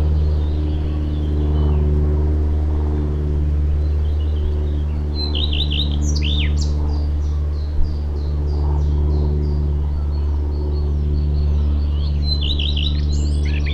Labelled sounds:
Common Redstart (Phoenicurus phoenicurus)
- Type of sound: song